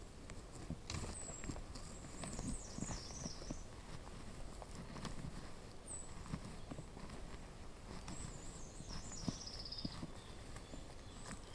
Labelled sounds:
Lovely Fairywren (Malurus amabilis)
- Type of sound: call
- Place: Machans Beach, Cairns Regional, Queensland, Australia
- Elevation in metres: 10
- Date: 2021-11-23 08:30
- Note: A male and a couple of female types